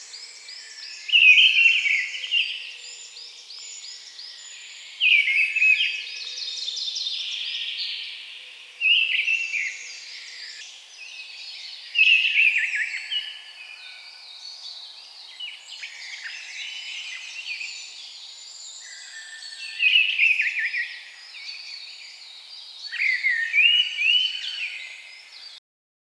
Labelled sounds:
Mistle Thrush (Turdus viscivorus)
- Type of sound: song